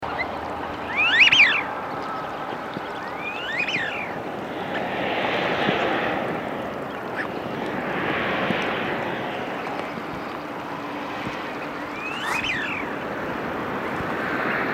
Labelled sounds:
Chiloe Wigeon (Mareca sibilatrix)
- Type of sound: call
- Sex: male
- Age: adult
- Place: Puerto Natales, XII Region, Chile
- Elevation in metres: 0
- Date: 2020-01-10 07:00